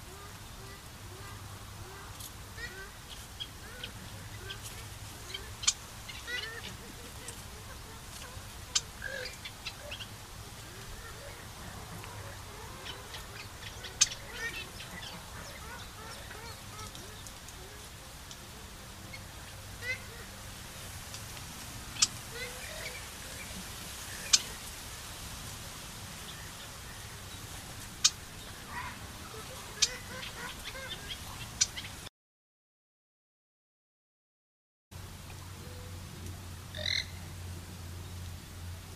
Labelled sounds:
Western Swamphen (Porphyrio porphyrio)
- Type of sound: call